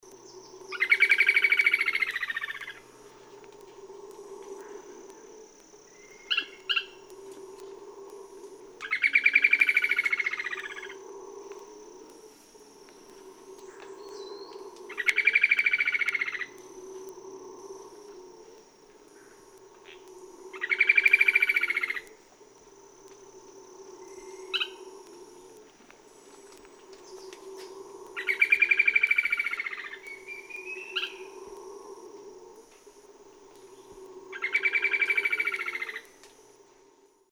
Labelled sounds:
Dusky Antbird (Cercomacroides tyrannina)
- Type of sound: call, song
- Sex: female, male
- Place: Caracaraí, Roraima, Brazil
- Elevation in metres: 45
- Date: 2001-07-16 09:18
- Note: Campinarana - mainly male song - one female song